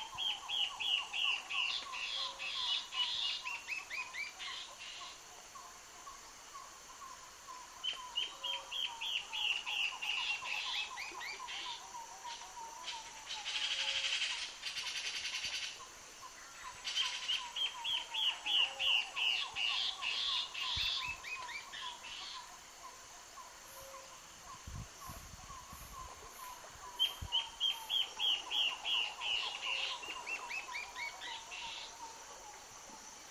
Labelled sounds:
Peruvian Warbling Antbird (Hypocnemis peruviana)
- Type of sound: song